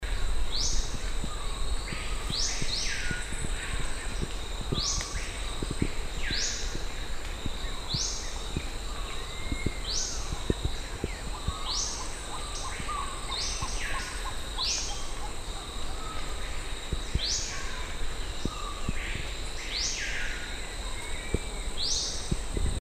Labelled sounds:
White-winged Shrike-Tanager (Lanio versicolor)
- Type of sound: call
- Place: Itaituba, Para, Brazil
- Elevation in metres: 180
- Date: 2012-10-01 09:00